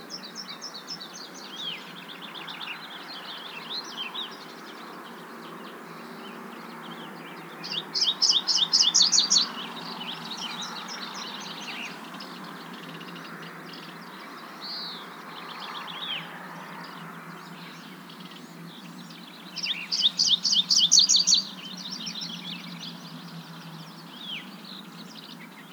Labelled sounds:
MacGillivray's Warbler (Geothlypis tolmiei)
- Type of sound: song